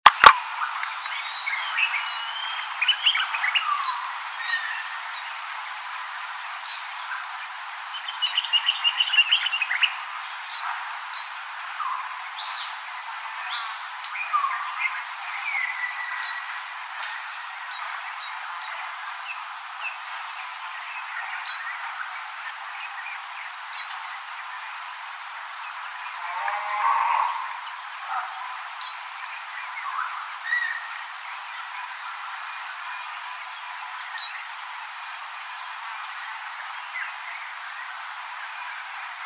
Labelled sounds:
Sharpe's Starling (Poeoptera sharpii)
- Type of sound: call, song
- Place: Nykaweri Forest, Narok County, Kenya
- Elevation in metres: 1800
- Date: 2017-11-30 08:30